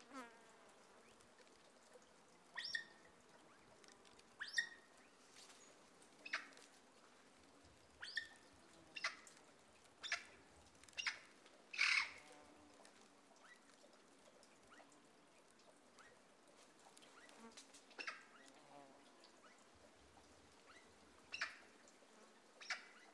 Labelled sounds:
Black-throated Magpie-Jay (Calocitta colliei)
- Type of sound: call